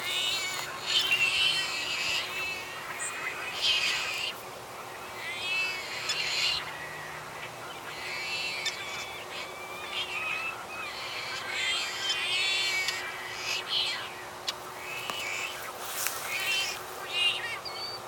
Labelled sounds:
Tricolored Blackbird (Agelaius tricolor)
- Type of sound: song
- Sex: male
- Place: Woodland/Davis Clean Water Facility, Yolo County, California, United States
- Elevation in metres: 10
- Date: 2021-03-07 16:30
- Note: group of males just arriving at a colony site in early spring